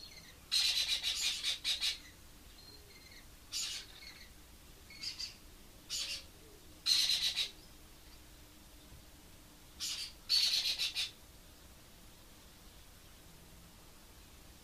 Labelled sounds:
Lesser Kestrel (Falco naumanni)